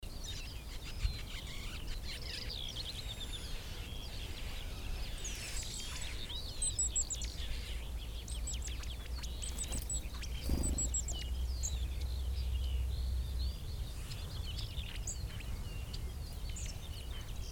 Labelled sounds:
Long-tailed Tit (Aegithalos caudatus)
- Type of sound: begging call, call, flight call
- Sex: female, male
- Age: juvenile
- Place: Ryedale District (near Helperthorpe), North Yorkshire, England, United Kingdom
- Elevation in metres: 80
- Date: 2012-05-22 05:44
- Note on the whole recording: Soundscape made near to a longtail tit nest ... binaural recording with a dummy head